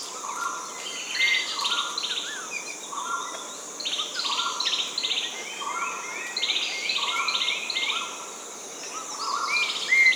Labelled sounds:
White-cheeked Laughingthrush (Pterorhinus vassali)
- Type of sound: call